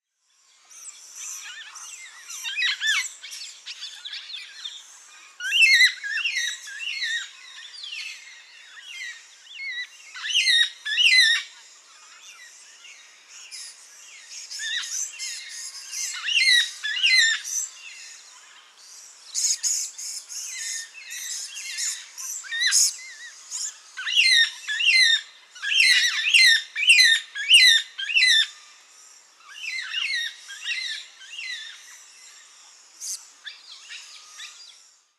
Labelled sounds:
Baudin's Black Cockatoo (Zanda baudinii)
- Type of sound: call
- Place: Stirling Range National Park, Western Australia, Australia
- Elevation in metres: 220
- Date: 2017-07-31 07:00